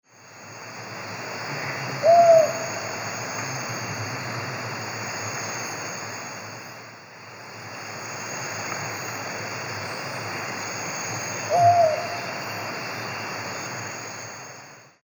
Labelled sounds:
Spectacled Owl (Pulsatrix perspicillata)
- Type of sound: call
- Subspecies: chapmani
- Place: Esmeraldas: Gualpi de Ónzole, Río Ónzole, Ecuador
- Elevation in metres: 60
- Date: 1999-08-18